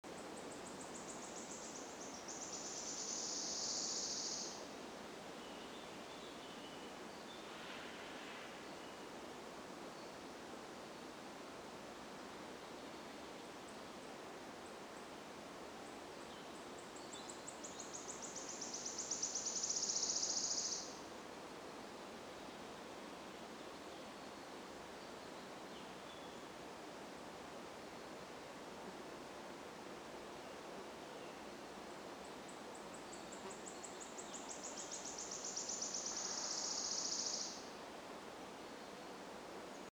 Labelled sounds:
Wood Warbler (Phylloscopus sibilatrix)
- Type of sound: song
- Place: Inowłódz, Dolina Pilicy, Poland
- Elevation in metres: 180
- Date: 2012-05-04 13:14